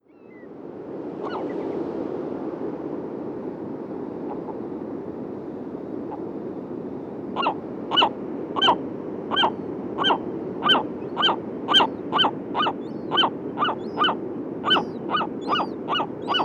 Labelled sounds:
Western Gull (Larus occidentalis)
- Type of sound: alarm call, begging call, call
- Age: juvenile
- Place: Morro Bay, Morro Strand State Beach, San Luis Obispo County, California, United States
- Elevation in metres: 0
- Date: 2018-09-08 9:27
- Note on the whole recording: Adult Western Gull and 2 juviniles standing on beach near creeek inlet (Recorded with Marantz PMD 661, Sennheiser ME62, 24 inch Roché parabola)